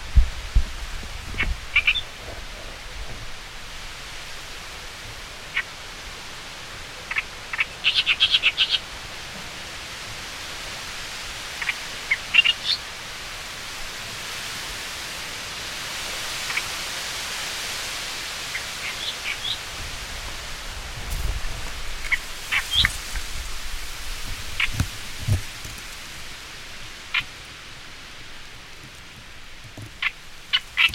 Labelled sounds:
Clamorous Reed Warbler (Acrocephalus stentoreus)
- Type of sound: song